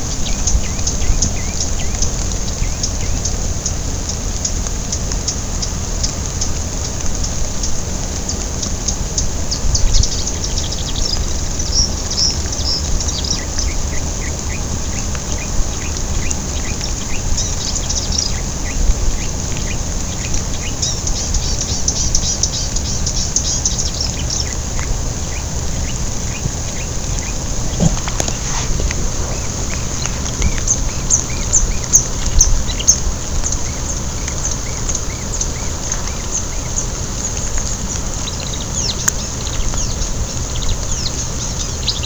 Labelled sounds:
Marsh Warbler (Acrocephalus palustris)
- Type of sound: song